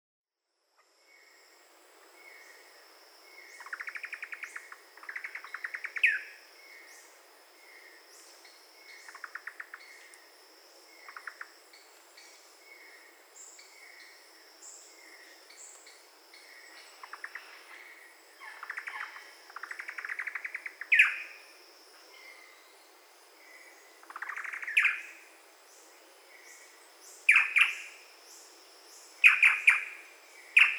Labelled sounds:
Blue-backed Manakin (Chiroxiphia pareola)
- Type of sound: call, song
- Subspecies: pareola
- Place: Remire-Montjoly, Remire-Montjoly, Cayenne, French Guiana
- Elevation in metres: 30
- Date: 2015-03-01 8:03
- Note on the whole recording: Two males displaying. Three types of vocalizations